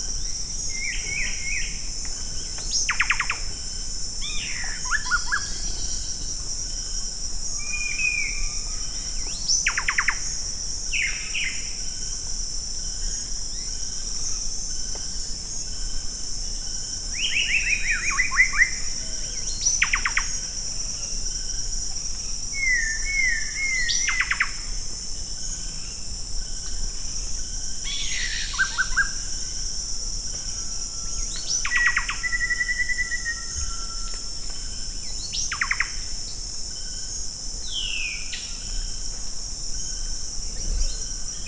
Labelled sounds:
Lawrence's Thrush (Turdus lawrencii)
- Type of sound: song